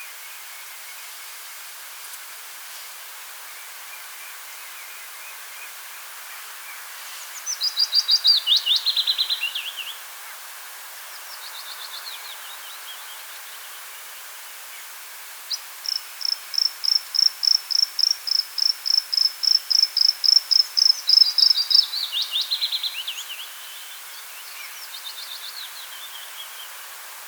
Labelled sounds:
Bluethroat (Luscinia svecica)
- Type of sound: song